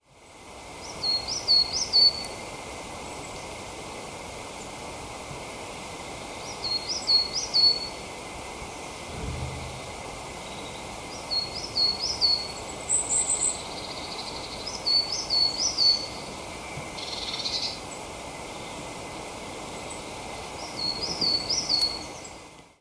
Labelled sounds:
Coal Tit (Periparus ater)
- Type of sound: song
- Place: Mölndal, Mölndal Municipality, Västra Götaland County, Sweden
- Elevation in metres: 70
- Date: 2022-01-18 09:30